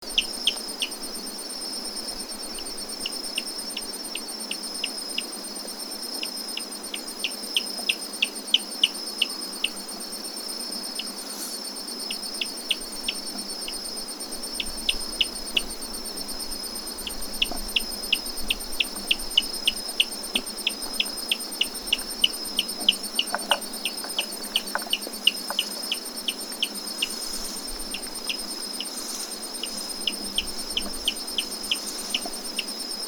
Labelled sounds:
Rufous-sided Crake (Laterallus melanophaius)
- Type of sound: alarm call
- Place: Monte Alegre, Telêmaco Borba, Paraná, Brazil
- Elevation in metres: 850
- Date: 2014-07-15 16:00
- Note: FCF01104 - Fonoteca Casa da Floresta